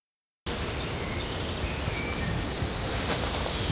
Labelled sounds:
Common Firecrest (Regulus ignicapilla)
- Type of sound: song
- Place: Ulvshale Sommerhusområde, Stege, Vordingborg Municipality, Region Zealand, Denmark
- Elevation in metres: 15
- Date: 2020-05-13 17:57
- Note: Recording equiptment and software: Sony Xperia ZX1 (mobile phone) and RecForce II Pro. File editing: Sound amplified